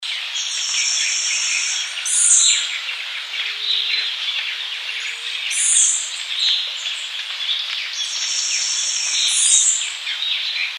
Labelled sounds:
Sooty Grassquit (Asemospiza fuliginosa)
- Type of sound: call
- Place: Vargem Grande - Teresópolis - RJ, Brazil
- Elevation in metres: 900
- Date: 2007-09-08 06:30